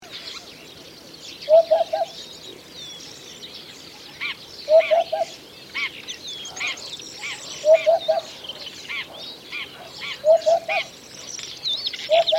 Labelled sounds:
Eurasian Hoopoe (Upupa epops)
- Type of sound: song
- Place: Kócsújfalu, Hortobágy, Hungary
- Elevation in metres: 100
- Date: 2009-05-18 05:35
- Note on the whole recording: Bird sitting on the top of the roof